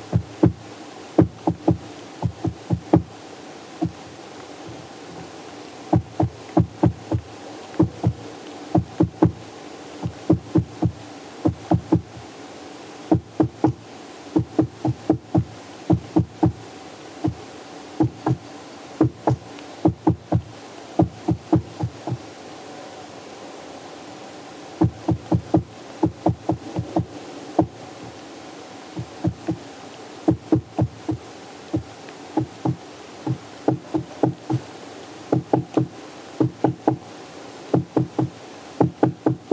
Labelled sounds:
Black Woodpecker (Dryocopus martius)
- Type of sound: drumming